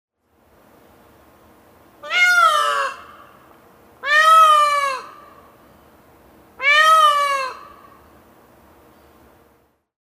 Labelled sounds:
Indian Peafowl (Pavo cristatus)
- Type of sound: song
- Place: Jetty Park, Port Canaveral, Florida, United States
- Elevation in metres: 0
- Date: 2018-09-11 07:08